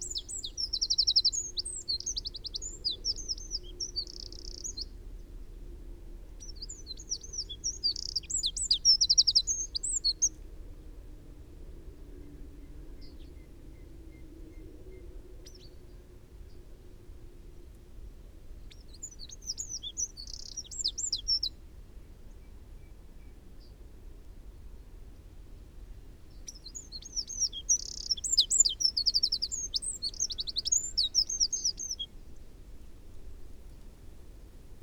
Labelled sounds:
Eurasian Wren (Troglodytes troglodytes)
- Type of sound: song